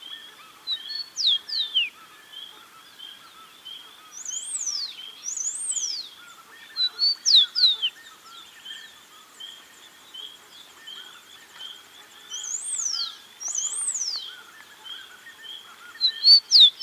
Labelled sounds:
Blue Finch (Porphyrospiza caerulescens)
- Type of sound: song